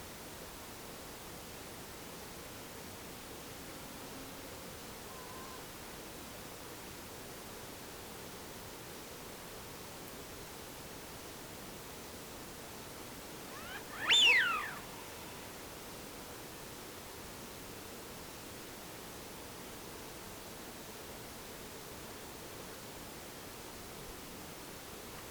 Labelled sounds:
Eurasian Wigeon (Mareca penelope)